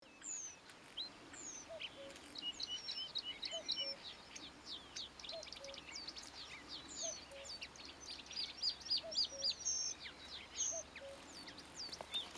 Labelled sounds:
Bluethroat (Luscinia svecica)
- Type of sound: song
- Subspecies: volgae
- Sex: male
- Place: Toky, Pidvolochys'kyi district, Ternopil's'ka oblast, Ukraine
- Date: 2019-04-29 12:44
- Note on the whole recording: displaying song